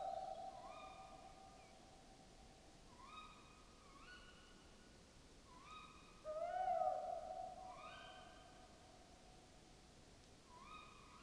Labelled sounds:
Tawny Owl (Strix aluco)
- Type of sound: song